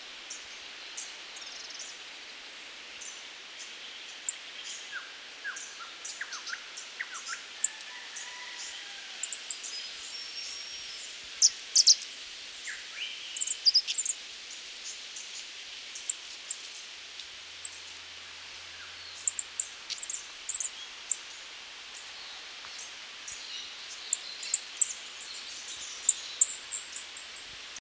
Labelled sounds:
Superb Fairywren (Malurus cyaneus)
- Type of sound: call